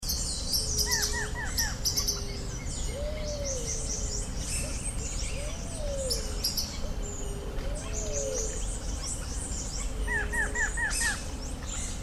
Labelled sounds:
Variable Antshrike (Thamnophilus caerulescens)
- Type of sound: song
- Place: Poços de Caldas, Minas Gerais, Brazil
- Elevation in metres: 1100
- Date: 2014-08-28 06:30